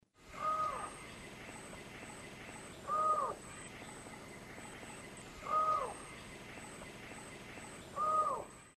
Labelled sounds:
Collared Forest Falcon (Micrastur semitorquatus)
- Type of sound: call
- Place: Montibelli, Nicaragua
- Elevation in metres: 650
- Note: Dawn song-calls